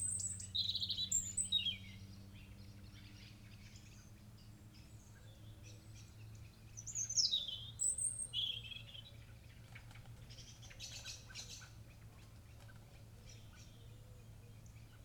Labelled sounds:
European Robin (Erithacus rubecula)
- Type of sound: song